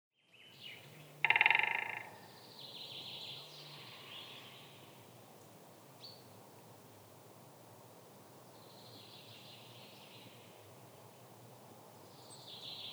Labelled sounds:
Great Spotted Woodpecker (Dendrocopos major)
- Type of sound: drumming
- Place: Gysinge area, Sweden
- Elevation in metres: 50
- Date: 2012-04-04 06:20
- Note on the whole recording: GSW recordings from this day and place are all different birds